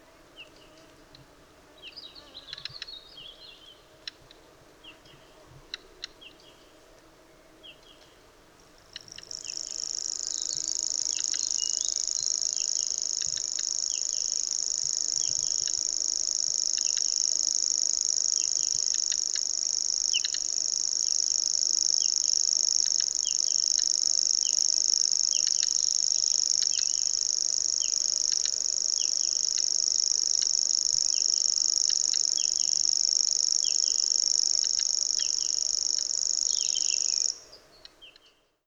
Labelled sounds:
Common Grasshopper Warbler (Locustella naevia)
- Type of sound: song